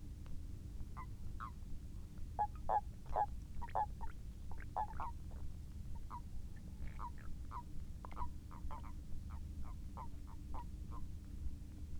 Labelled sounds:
Common Toad (Bufo bufo)
- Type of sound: advertisement call